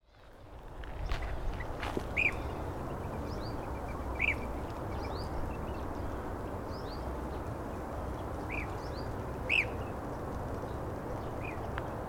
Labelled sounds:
Blue-cheeked Bee-eater (Merops persicus)
- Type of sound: call, flight call
- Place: Lulu Island, Abu Dhabi, United Arab Emirates
- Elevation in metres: 0
- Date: 2021-03-19 08:00
- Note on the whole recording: Calls of birds foraging from twigs of dead tree; loose group of 10 on spring migration